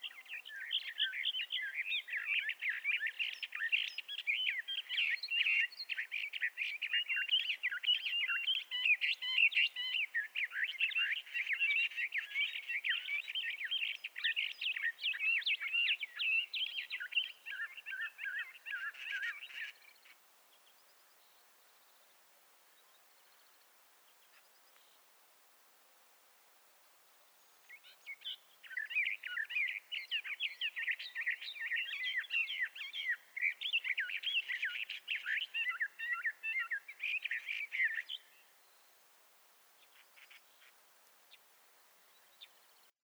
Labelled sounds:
Bendire's Thrasher (Toxostoma bendirei)
- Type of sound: song